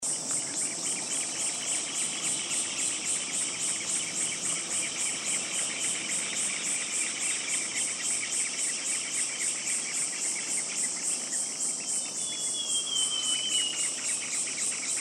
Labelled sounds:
Mountain Bamboo Partridge (Bambusicola fytchii)
- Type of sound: call, song
- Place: Kohima, Nagaland, India
- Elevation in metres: 2100
- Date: 2018-11-04 11:00